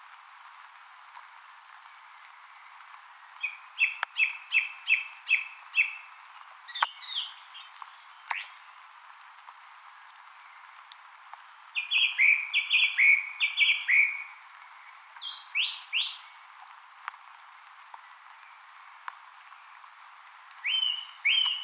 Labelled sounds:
Song Thrush (Turdus philomelos)
- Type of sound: song